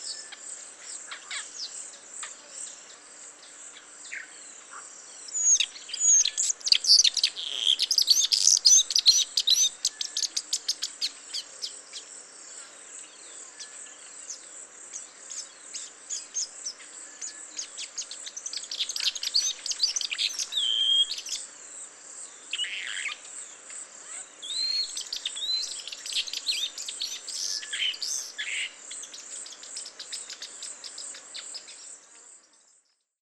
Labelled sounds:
Thick-billed Weaver (Amblyospiza albifrons)